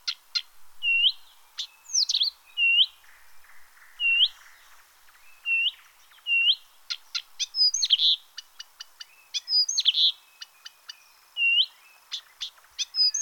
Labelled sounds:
Blyth's Reed Warbler (Acrocephalus dumetorum)